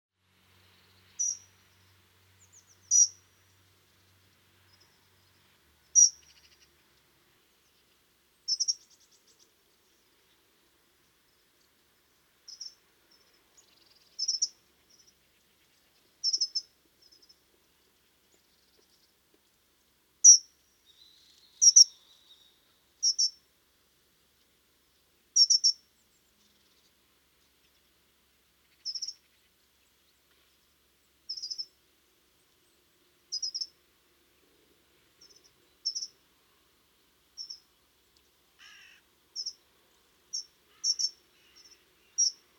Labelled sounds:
Dunnock (Prunella modularis)
- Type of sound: call
- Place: De Haan, West-Vlaanderen, Vlaanderen, Belgium
- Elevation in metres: 20
- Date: 2020-09-07 08:00